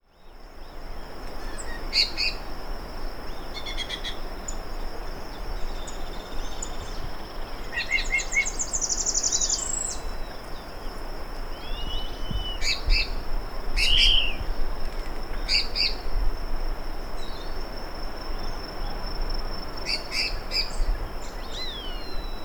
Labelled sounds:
Pale-breasted Thrush (Turdus leucomelas)
- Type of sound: call
- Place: Finca La Garantía, Vereda Brisas del Tonce, Chameza, Casanare, Colombia
- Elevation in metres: 1500
- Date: 2015-04-10 09:20